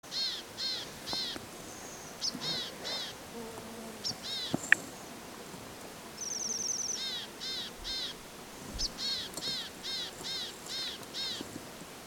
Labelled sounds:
Grey-headed Chickadee (Poecile cinctus)
- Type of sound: call
- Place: Momskiy Natsional'nyy Ulus, Sakha Republic, Russian Federation
- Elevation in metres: 750
- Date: 2021-07-06 07:00